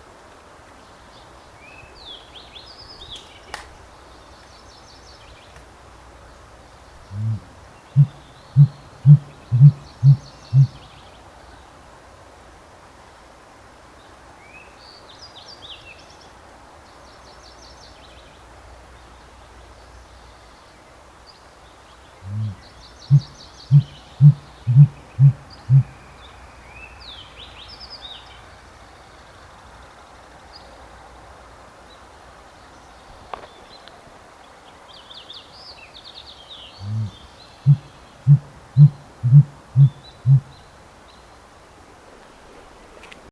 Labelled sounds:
Sooty Grouse (Dendragapus fuliginosus)
- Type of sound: song